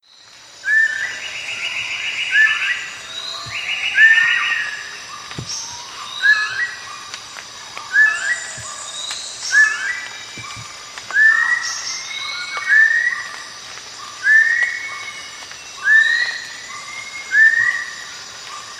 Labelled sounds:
Rufous-collared Kingfisher (Actenoides concretus)
- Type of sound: song
- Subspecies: concretus
- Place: Johor, Panti Forest Reserve, Bunker Trail, Malaysia
- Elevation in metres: 30
- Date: 2019-05-26 07:00